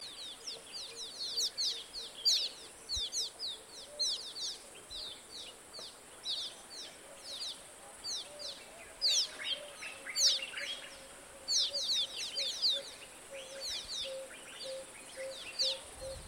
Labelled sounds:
Lesser Striped Swallow (Cecropis abyssinica)
- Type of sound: flight call
- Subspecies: puella
- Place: Cosrou, Dabou, Lagunes, Ivory Coast
- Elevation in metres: 80
- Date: 2016-02-21 09:00
- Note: About 10 individuals in flight